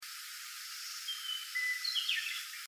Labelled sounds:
Western Meadowlark (Sturnella neglecta)
- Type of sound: song
- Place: El Diamante, Arteaga, Coahuila de Zaragoza, Mexico
- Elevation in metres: 2200
- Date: 2021-06-27 11:48